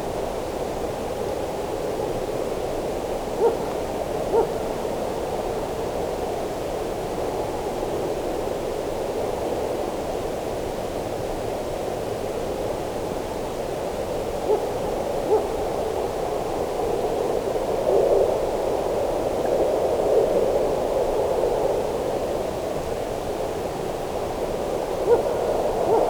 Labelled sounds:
Ural Owl (Strix uralensis)